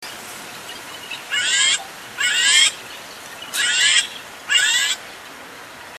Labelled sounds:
Mexican Cacique (Cassiculus melanicterus)
- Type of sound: song
- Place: San Francisco, Nayarit, Mexico
- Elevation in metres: 10
- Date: 1998-03-14